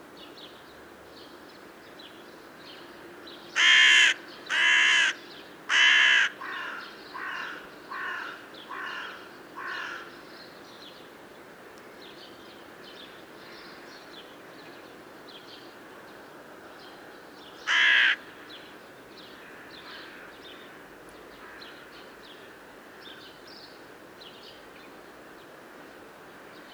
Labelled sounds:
Hooded Crow (Corvus cornix)
- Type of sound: flight call